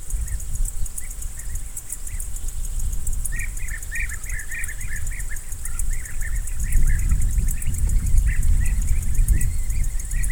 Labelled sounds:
European Bee-eater (Merops apiaster)